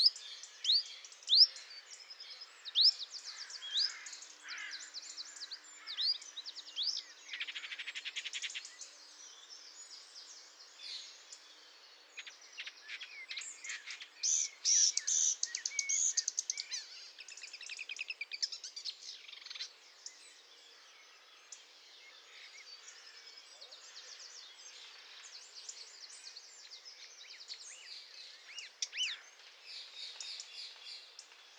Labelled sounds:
Marsh Warbler (Acrocephalus palustris)